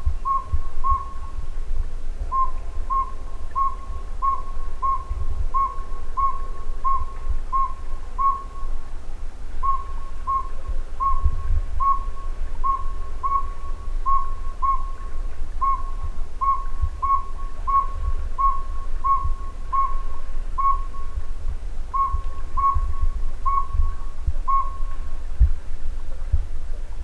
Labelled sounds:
Northern Saw-whet Owl (Aegolius acadicus)
- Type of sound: call